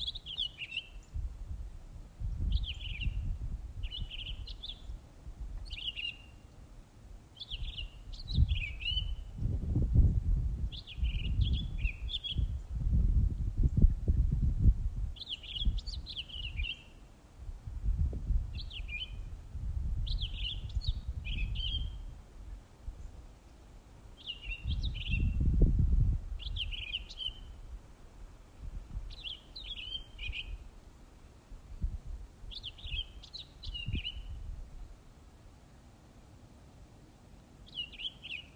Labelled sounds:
Townsend's Solitaire (Myadestes townsendi)
- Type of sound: song